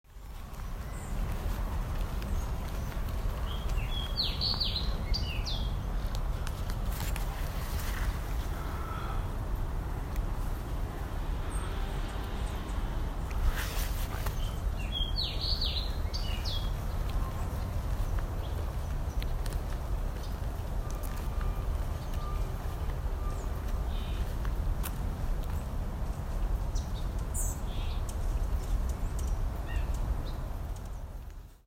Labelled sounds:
Sooty Fox Sparrow (Passerella unalaschcensis)
- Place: Santa Barbara, Santa Barbara County, California, United States
- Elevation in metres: 50
- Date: 2021-11-11 09:00
- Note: Singing from canopy of eucalyptus and tall shrubs near oak woodland